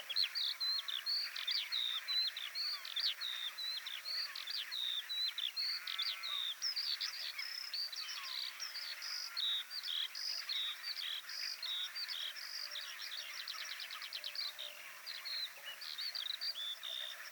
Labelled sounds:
Eurasian Skylark (Alauda arvensis)
- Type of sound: song